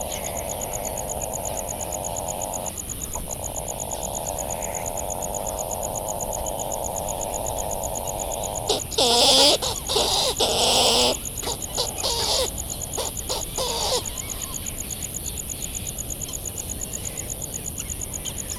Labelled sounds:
Bonin Petrel (Pterodroma hypoleuca)